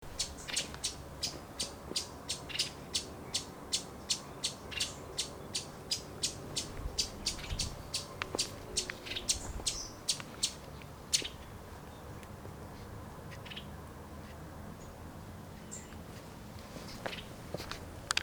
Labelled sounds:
Ovenbird (Seiurus aurocapilla)
- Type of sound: call
- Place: La Venta del Sur, Francisco Morazán, Honduras
- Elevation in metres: 750
- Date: 2017-01-29 10:30